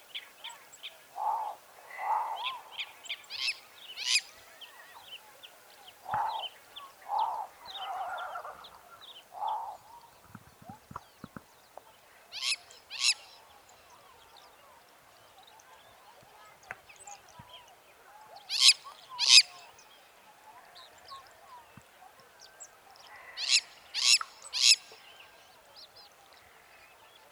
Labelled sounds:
Spot-breasted Lapwing (Vanellus melanocephalus)
- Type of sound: call